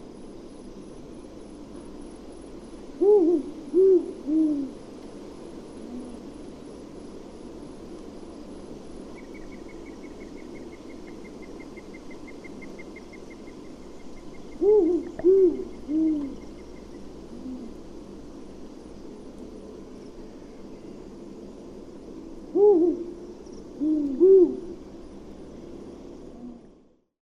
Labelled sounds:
Greyish Eagle-Owl (Bubo cinerascens)
- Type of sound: song